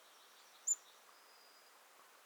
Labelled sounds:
European Crested Tit (Lophophanes cristatus)
- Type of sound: call
- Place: Kampinos NP, mazowieckie, Poland
- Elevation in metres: 70
- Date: 2020-07-14 7:15